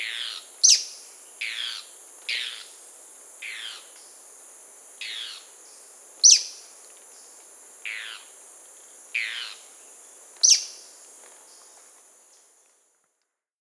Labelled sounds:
Dusky-throated Antshrike (Thamnomanes ardesiacus)
- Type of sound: call
- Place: Reserva Natural La Isla Escondida, Orito, Putumayo, Colombia
- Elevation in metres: 850
- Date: 2020-12-04 16:30